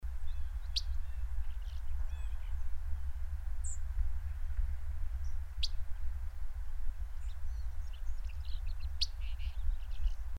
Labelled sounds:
Dickcissel (Spiza americana)
- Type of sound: alarm call
- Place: Huntingdon Valley, PA, United States
- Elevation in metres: 50
- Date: 2019-10-19 09:00